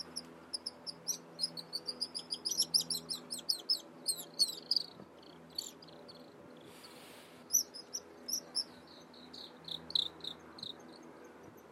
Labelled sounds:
Little Swift (Apus affinis)
- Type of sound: flight call